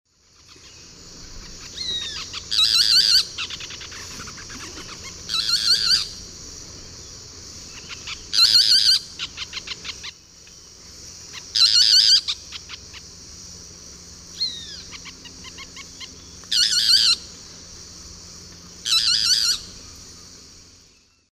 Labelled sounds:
Boat-billed Flycatcher (Megarynchus pitangua)
- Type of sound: song
- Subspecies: pitangua
- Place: Sucumbíos: 'Sacha Lodge', n bank Río Napo, Ecuador
- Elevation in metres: 220